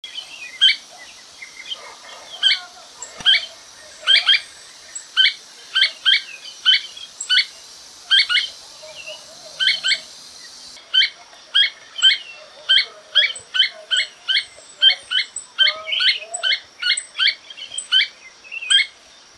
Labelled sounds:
Rusty-backed Spinetail (Cranioleuca vulpina)
- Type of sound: song
- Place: Santa Rita do Novo Destino, Goiás, Chácara Jayrson, Brazil
- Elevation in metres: 500
- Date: 2018-11-15 8:22